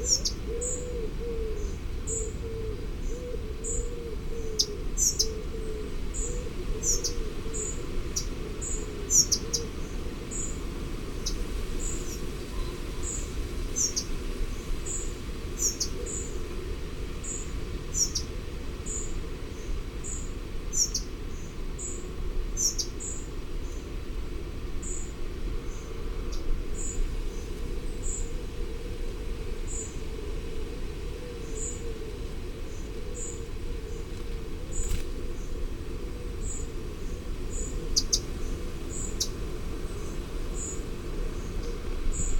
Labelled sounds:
Spotted Flycatcher (Muscicapa striata)